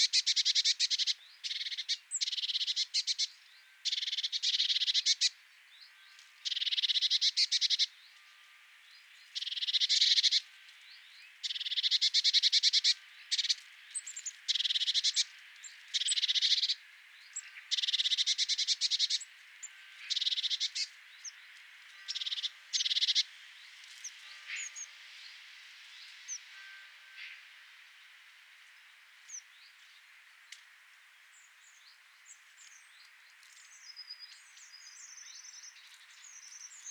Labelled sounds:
Eurasian Blue Tit (Cyanistes caeruleus)